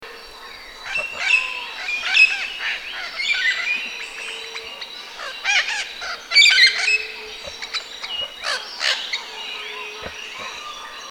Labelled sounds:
Lilac-crowned Amazon (Amazona finschi)
- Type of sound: call
- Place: La Bajada, San Blas, Nayarit, Mexico
- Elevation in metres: 280
- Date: 2015-04-08 08:20